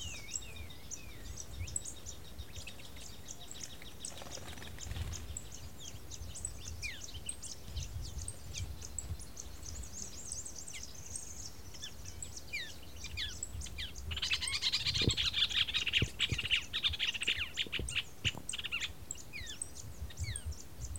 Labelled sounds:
Suiriri Flycatcher (Suiriri suiriri)